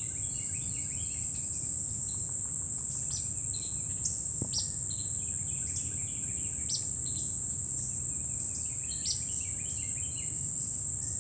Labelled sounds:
Yellow-bellied Flycatcher (Empidonax flaviventris)
- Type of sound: call